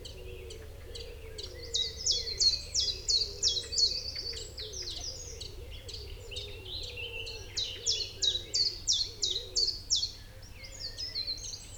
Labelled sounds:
Common Chiffchaff (Phylloscopus collybita)
- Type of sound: song